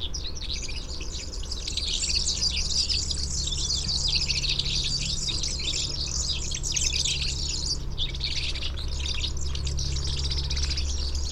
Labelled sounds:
Corn Bunting (Emberiza calandra)